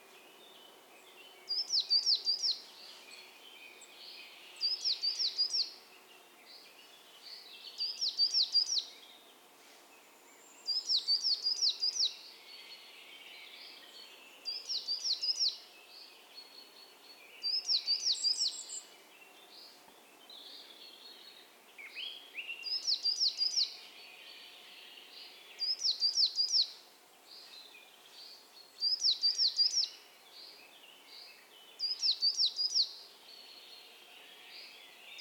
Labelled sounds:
Coal Tit (Periparus ater)
- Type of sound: song
- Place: Arrondissement de Saint-Claude (near Longchaumois), Jura, Bourgogne-Franche-Comté, France
- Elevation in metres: 900
- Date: 2022-05-31 20:00